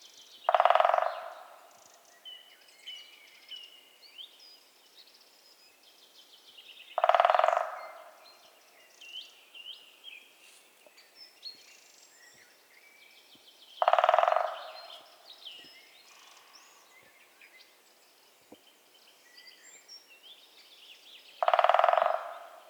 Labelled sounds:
Great Spotted Woodpecker (Dendrocopos major)
- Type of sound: drumming